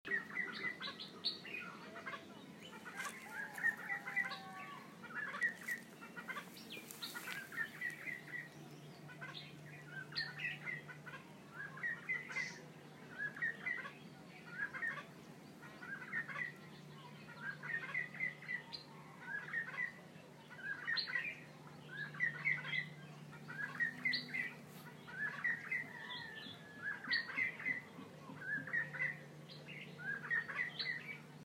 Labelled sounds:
Red Spurfowl (Galloperdix spadicea)
- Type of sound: alarm call
- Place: Panhala, Kolhapur, Maharashtra, India
- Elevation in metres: 950
- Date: 2017-11-25 07:30